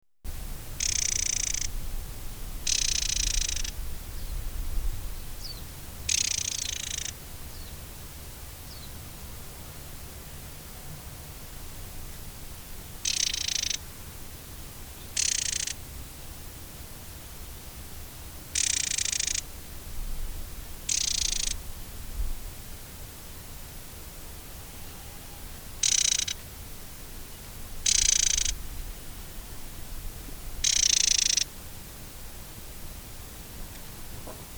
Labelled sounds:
Spectacled Warbler (Curruca conspicillata)
- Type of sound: call
- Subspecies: orbitalis
- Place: Barranco de Rio Cabras, Fuerteventura, Spain
- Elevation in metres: 40
- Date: 2008-03-06
- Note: Slightly better version of the recording on the African branch. The strange quality in the churring is entirely natural, not an equipment defect (though it sounds as though it is)